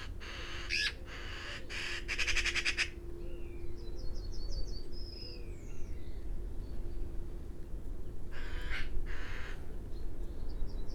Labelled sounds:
Eurasian Magpie (Pica pica)